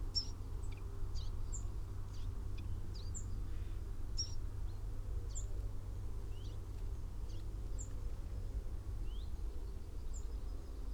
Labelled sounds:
Common Chiffchaff (Phylloscopus collybita)